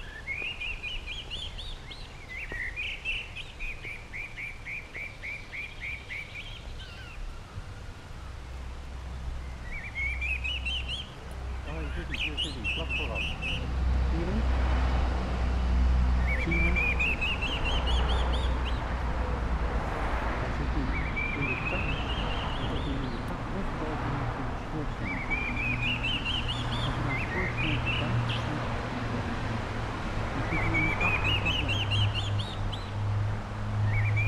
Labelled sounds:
Common Blackbird (Turdus merula)
- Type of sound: song